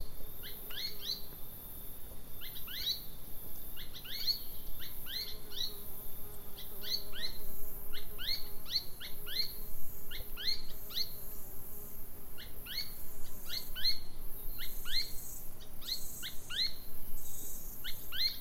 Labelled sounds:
Azara's Spinetail (Synallaxis azarae)
- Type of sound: song
- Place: AICA La Patasola, Vereda Boquía, Salento, Quindio, Colombia
- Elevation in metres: 2300
- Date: 2012-07-22 13:30
- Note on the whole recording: Ref OHM100T. Two birds in Pinus plantation. 10m to Mic. Montane Forest